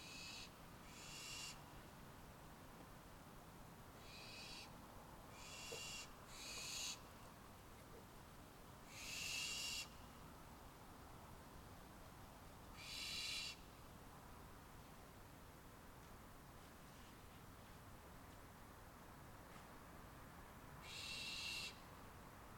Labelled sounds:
Western Barn Owl (Tyto alba)